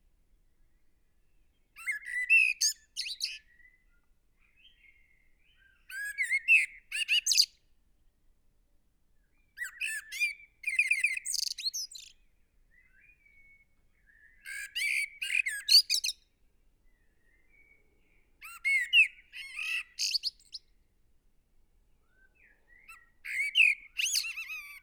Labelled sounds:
Common Blackbird (Turdus merula)
- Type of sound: song